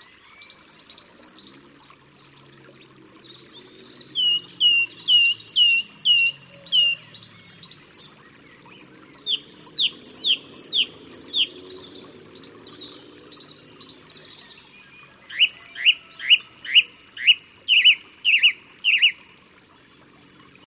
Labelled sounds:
Song Thrush (Turdus philomelos)
- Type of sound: song